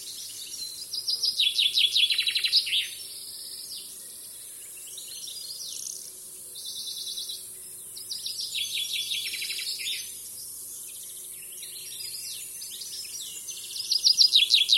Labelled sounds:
Common Chaffinch (Fringilla coelebs)
- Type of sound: song